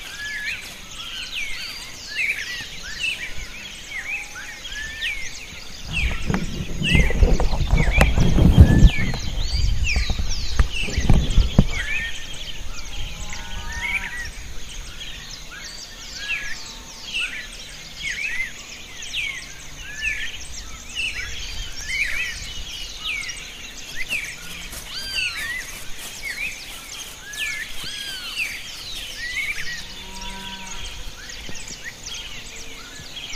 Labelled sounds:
Swainson's Flycatcher (Myiarchus swainsoni)
- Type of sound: dawn song